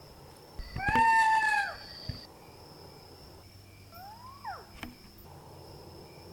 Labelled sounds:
Black-banded Owl (Strix huhula)
- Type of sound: begging call, call
- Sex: female
- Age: juvenile
- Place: Rio Quente, Goiás, Brazil
- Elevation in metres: 700
- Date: 2019-05-24 08:30
- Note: Ave em área de cerrado secundário em matas d e galeria de cerrado próximo á serra do Rio Quente. Encontrada durante nossa procura apela Strix virgata. Primeira vocal de um adulto e o ultimo de um jovem